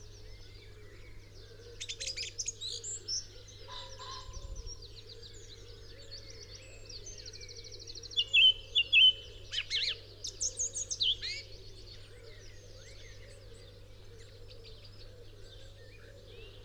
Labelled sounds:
Song Thrush (Turdus philomelos)
- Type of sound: song